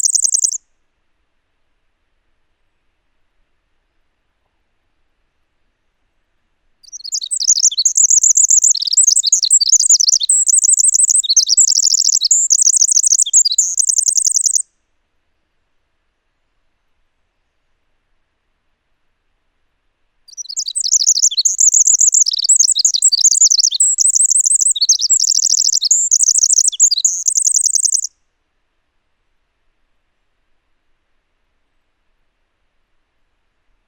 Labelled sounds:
Pacific Wren (Troglodytes pacificus)
- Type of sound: song